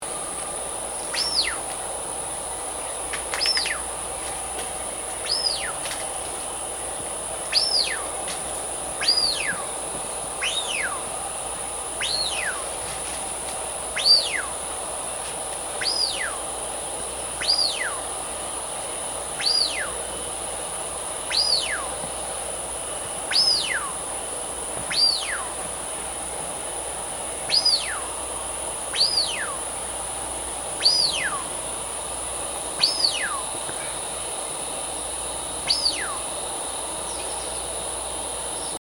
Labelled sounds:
Bare-faced Curassow (Crax fasciolata)
- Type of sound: alarm call, call
- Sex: male
- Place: Cristalino Jungle Lodge, Alta Floresta, Mato Grosso, Brazil
- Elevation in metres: 260
- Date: 2018-08-31 16:30
- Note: About 20ft away on rocky shoreline of river, female nearby. Call appeared to be an alarm related to my proximity